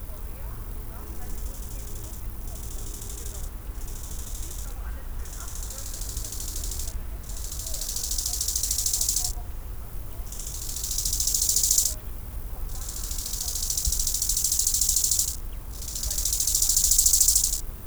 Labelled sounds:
Chorthippus biguttulus
- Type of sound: courtship song
- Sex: female, male
- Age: adult
- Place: Leipzig (near Markkleeberg), Saxony, Germany
- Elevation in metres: 110
- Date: 2022-09-24 16:00
- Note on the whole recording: Courtship behavior. One female one male. Female resisted mating (0:39). Sunny